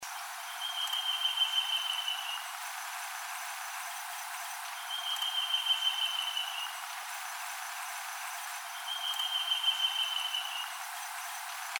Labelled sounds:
Western Fire-eye (Pyriglena maura)
- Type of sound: song
- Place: Pava Negra Nature Reserve - Florencia, Caquetá., Colombia
- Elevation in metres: 1400
- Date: 2021-04-22 11:30